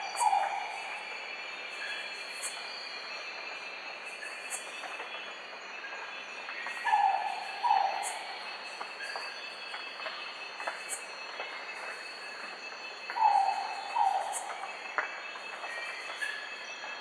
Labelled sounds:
Papuan Boobook (Ninox theomacha)
- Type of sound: song